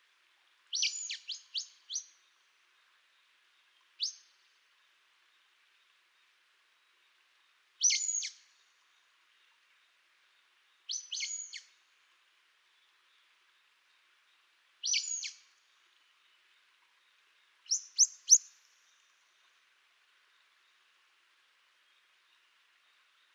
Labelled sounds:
Sulphur-bellied Flycatcher (Myiodynastes luteiventris)